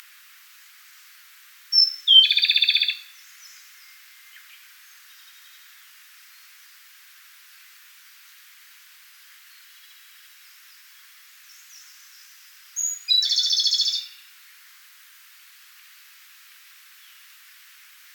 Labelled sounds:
Japanese Robin (Larvivora akahige)
- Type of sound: song
- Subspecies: tanensis
- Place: Miyakejima, Tokyo, Japan
- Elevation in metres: 60
- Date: 2018-04-09 05:30